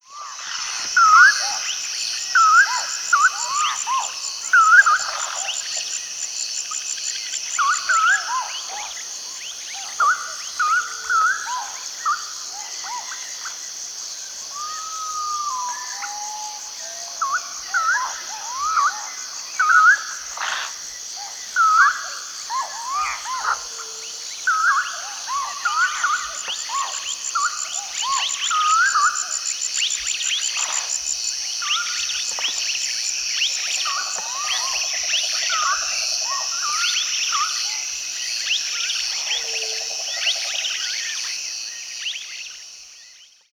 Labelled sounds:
Short-tailed Nighthawk (Lurocalis semitorquatus)
- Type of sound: alarm call, flight call, song
- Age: adult
- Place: Tacuaruzú, departamento Candelaria, Misiones, Argentina
- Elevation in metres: 120
- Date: 2020-10-17 19:00